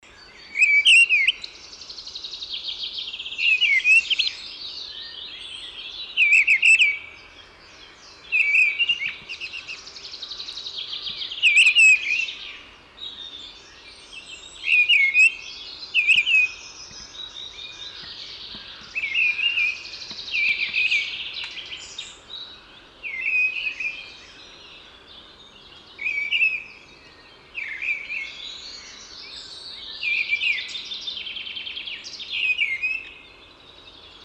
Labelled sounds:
Mistle Thrush (Turdus viscivorus)
- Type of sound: song
- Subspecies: viscivorus
- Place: Beuninger Achterveld, Losser, Overijssel, Netherlands
- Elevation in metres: 30
- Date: 1999-05-15 08:23
- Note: High up in a pine tree